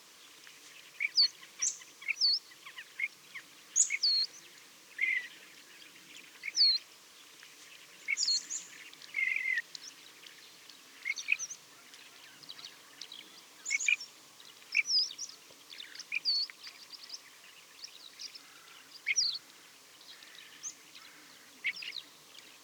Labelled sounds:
Iberian Grey Shrike (Lanius meridionalis)
- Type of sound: song, subsong
- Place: Istres, Bouches-du-Rhône, Provence-Alpes-Côte d'Azur, France
- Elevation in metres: 20
- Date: 2022-11-13 10:00